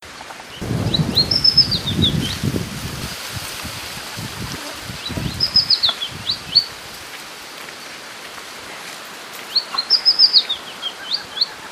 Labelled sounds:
Tropical Gnatcatcher (Polioptila plumbea)
- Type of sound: song
- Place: Porto Franco, Maranhão Ecopousada Brasil, Brazil
- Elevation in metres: 280
- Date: 2019-07-14 9:33